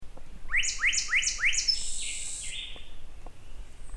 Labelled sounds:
Puerto Rican Bullfinch (Melopyrrha portoricensis)
- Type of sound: song
- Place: Maricao State Forest, Maricao, Puerto Rico
- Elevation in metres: 750
- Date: 2014-03-09 10:10
- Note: One strophe of typical song. Habitat is humid montane forest